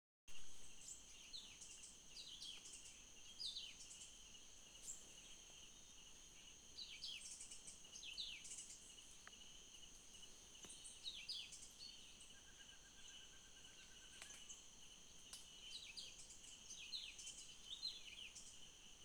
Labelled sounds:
Golden-fronted Greenlet (Pachysylvia aurantiifrons)
- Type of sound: song
- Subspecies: aurantiifrons
- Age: adult
- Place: Chepigana District (near Garachine), Darién Province, Panama
- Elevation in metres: 30
- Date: 2021-04-17 08:30